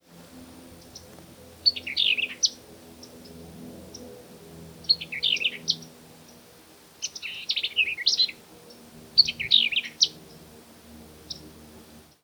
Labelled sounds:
White-eyed Vireo (Vireo griseus)
- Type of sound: song
- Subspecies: maynardi
- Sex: male
- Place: Lakeland Highlands Scrub, Lakeland, Polk County, Florida, United States
- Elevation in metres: 70
- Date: 0201-03-15 15:30
- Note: Natural vocalizations Recorded using Nokia Lumia 635 with Audio Recorder HiFi app; edited with Audacity: high-pass filter, noise reduction, and volume amplification Clear skies, light wind, 18°C